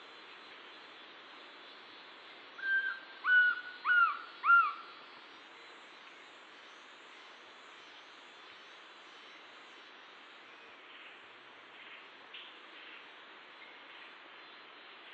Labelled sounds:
Black-throated Trogon (Trogon rufus)
- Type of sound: song